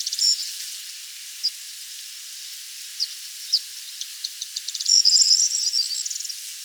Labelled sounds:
Corn Bunting (Emberiza calandra)
- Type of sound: song
- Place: Emek HaMayanot, Yizrael, North District, Israel
- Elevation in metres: 260
- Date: 2019-04-07 10:00